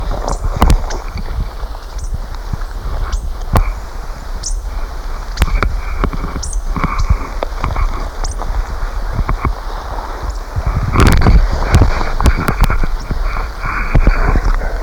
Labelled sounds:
Scarlet-bellied Mountain Tanager (Anisognathus igniventris)
- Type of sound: call
- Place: Yanacocha Reserve, Pichincha, Ecuador
- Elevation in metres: 3500
- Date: 1996-11-10